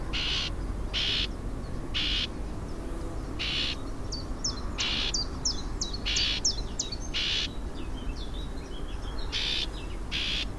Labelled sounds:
Common Whitethroat (Curruca communis)
- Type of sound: alarm call
- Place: Antwerpen, Antwerpen, Vlaams Gewest, Belgium
- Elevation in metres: 0
- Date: 2015-05-25 08:30